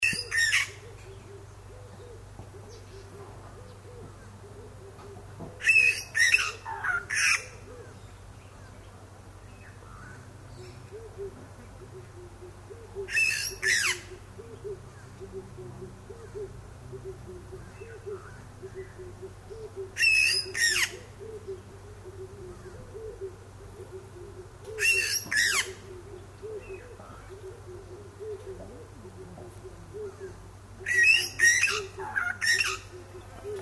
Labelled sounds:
Burchell's Starling (Lamprotornis australis)
- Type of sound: call
- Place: Moremi Wildlife Reserve, Okavango Delta, Botswana
- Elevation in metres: 1000
- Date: 2011-03-16 12:14